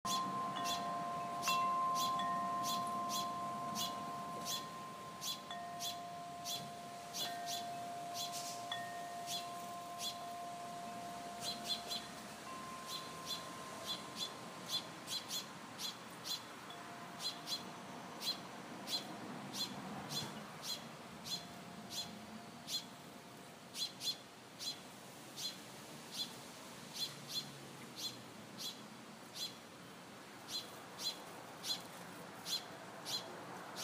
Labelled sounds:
House Finch (Haemorhous mexicanus)
- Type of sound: begging call
- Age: juvenile
- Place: Yorktown (near Yorktown Heights), Westchester County, New York, United States
- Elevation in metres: 130
- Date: 2014-07-19 10:00
- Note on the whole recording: juvenile house finch begging male for food